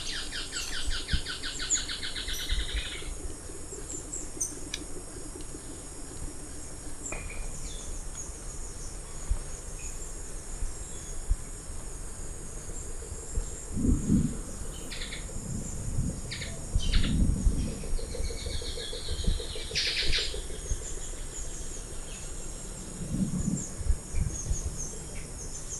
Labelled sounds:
Parker's Spinetail (Cranioleuca vulpecula)
- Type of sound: call, song
- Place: Manacapuru, Amazonas, Brazil
- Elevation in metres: 10
- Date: 2016-10-22 16:00